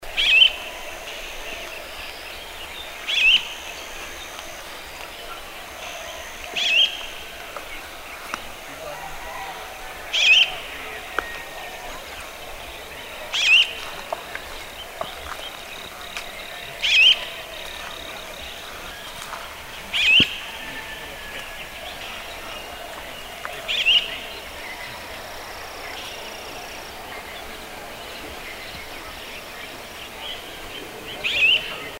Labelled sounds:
Large Cuckooshrike (Coracina macei)
- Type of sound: song
- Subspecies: nipalensis
- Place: Nameri National Park, Assam, India
- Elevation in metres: 190
- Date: 2012-11-27 10:00